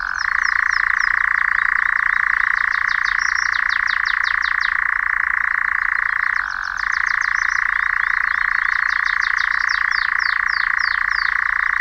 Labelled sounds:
European Nightjar (Caprimulgus europaeus)
- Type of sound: song